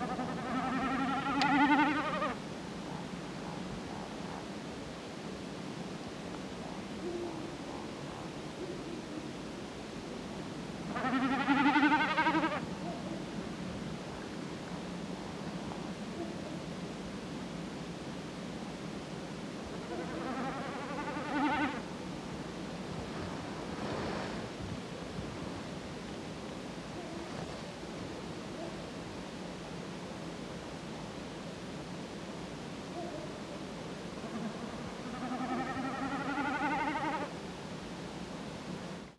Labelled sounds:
Common Snipe (Gallinago gallinago)